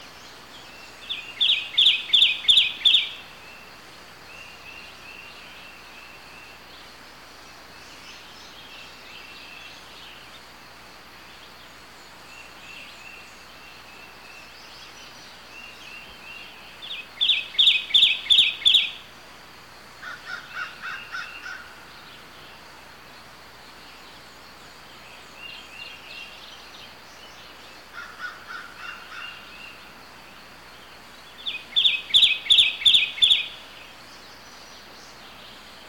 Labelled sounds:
Kentucky Warbler (Geothlypis formosa)
- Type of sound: song
- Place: Devil Den's SP, AR, United States
- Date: 1999-04-25 07:00
- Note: ID certainty 100%. (Archiv. tape 73 side A track 33 seq. A)